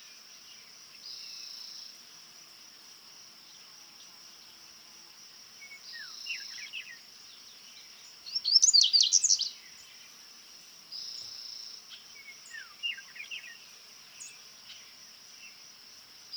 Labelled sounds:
Lazuli Bunting (Passerina amoena)
- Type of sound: song